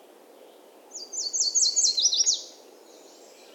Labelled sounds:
American Yellow Warbler (Setophaga aestiva)
- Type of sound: song
- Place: High Point State Park, Montague, Sussex County, New Jersey, United States
- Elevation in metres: 250
- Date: 2010-05-13